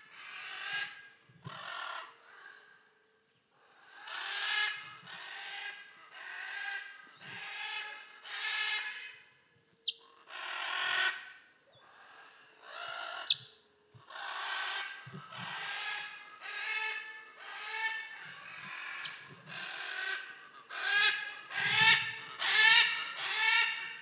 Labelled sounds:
Military Macaw (Ara militaris)
- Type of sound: call